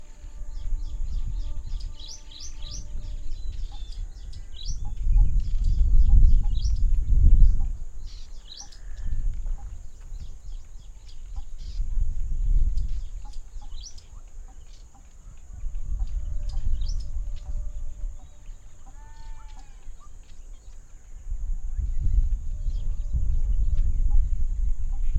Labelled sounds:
Black Bittern (Ixobrychus flavicollis)
- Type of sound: call
- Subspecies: flavicollis
- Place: Tirupati, Chittoor, Andhra Pradesh, India
- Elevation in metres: 120
- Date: 2019-01-18 17:30